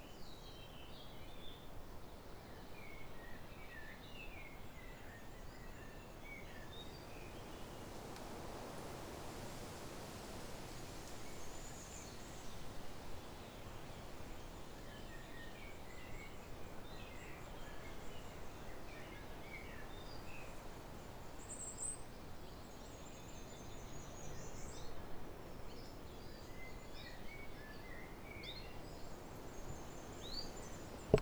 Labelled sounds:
Goldcrest (Regulus regulus)
- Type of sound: song